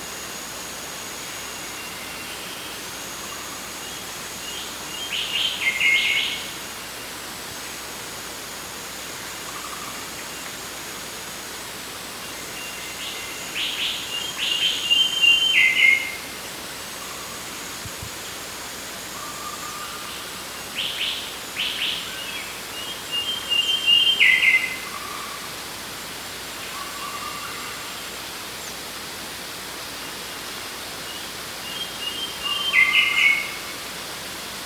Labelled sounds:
Rusty Whistler (Pachycephala hyperythra)
- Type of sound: song